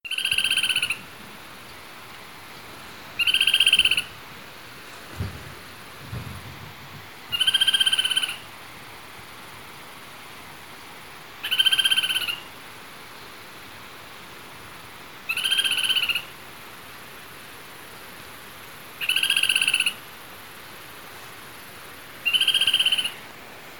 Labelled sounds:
Spillmann's Tapaculo (Scytalopus spillmanni)
- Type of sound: song
- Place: Below Hotel Termales de Ruiz, Colombia
- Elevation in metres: 3400
- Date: 2019-07-12 17:05